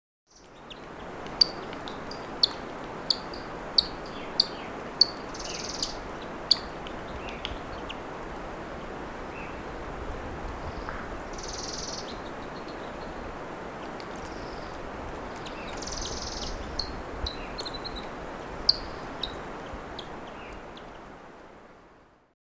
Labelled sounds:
White-throated Treerunner (Pygarrhichas albogularis)
- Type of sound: call
- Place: Hotel Picamaderos near Vilches, Maule, Chile
- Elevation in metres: 1200
- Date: 2023-10-13 08:01
- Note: Soft calls from a pair, given while foraging on a tree trunk